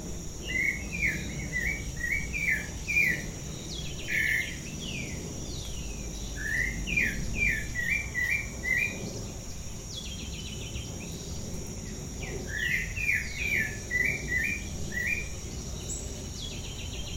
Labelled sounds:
Pale-breasted Thrush (Turdus leucomelas)
- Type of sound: song